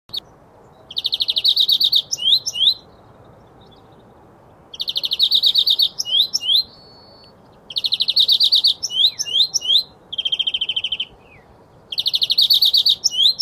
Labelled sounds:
European Greenfinch (Chloris chloris)
- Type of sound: song
- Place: Dahme-Spreewald (near Heidesee), Brandenburg, Germany
- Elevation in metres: 40
- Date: 2015-07-20 05:35